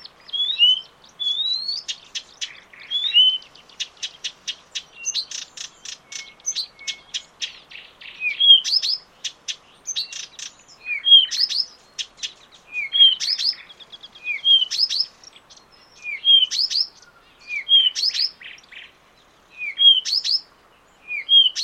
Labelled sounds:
Blyth's Reed Warbler (Acrocephalus dumetorum)
- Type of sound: song